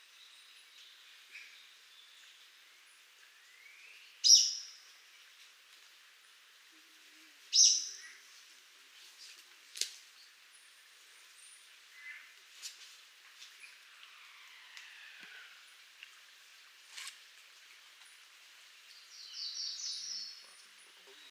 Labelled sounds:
Scaly-throated Foliage-gleaner (Anabacerthia variegaticeps)
- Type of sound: call